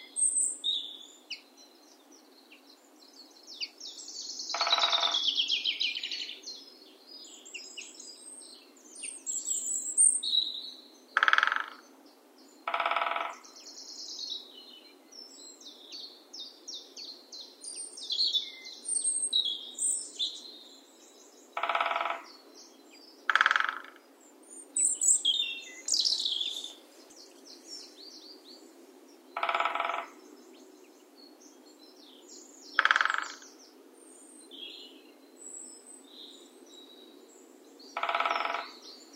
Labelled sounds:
Great Spotted Woodpecker (Dendrocopos major)
- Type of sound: drumming